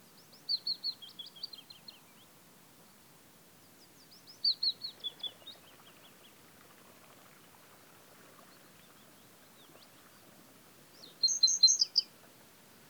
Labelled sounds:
Common Reed Bunting (Emberiza schoeniclus)
- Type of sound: song